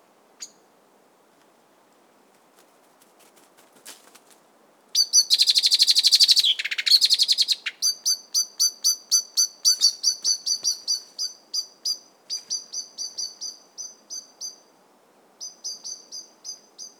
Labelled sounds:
Common Blackbird (Turdus merula)